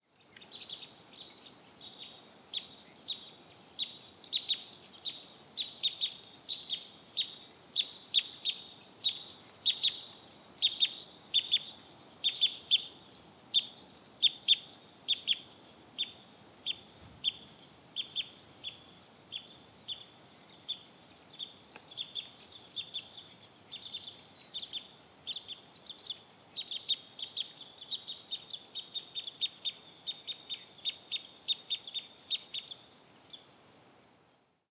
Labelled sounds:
Parrot Crossbill (Loxia pytyopsittacus)
- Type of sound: flight call
- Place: Degersjön, Umeå Municipality, Västerbottens län, Sweden
- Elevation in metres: 50
- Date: 2022-03-31 14:00